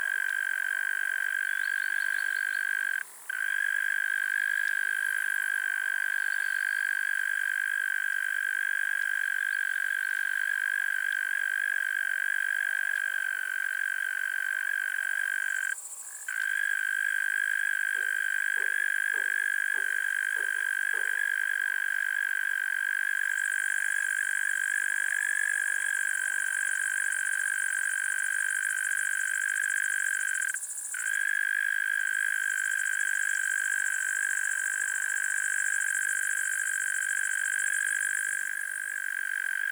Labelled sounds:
European mole cricket (Gryllotalpa gryllotalpa)
- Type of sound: song